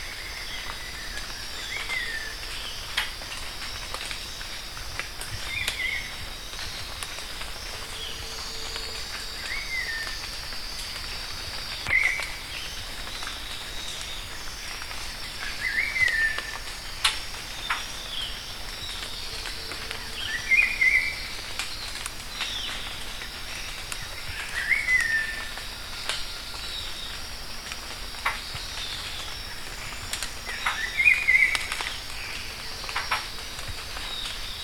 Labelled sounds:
Black-bellied Gnateater (Conopophaga melanogaster)
- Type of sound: call